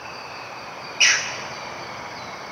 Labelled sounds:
Green Heron (Butorides virescens)
- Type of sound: alarm call
- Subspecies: virescens
- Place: Santuario Bosque de Niebla, Mexico
- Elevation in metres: 1400
- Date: 2017-04-15 14:00
- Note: Cuerpo de agua dentro del bosque de niebla, audio amplificado 20dB y filtrado High pass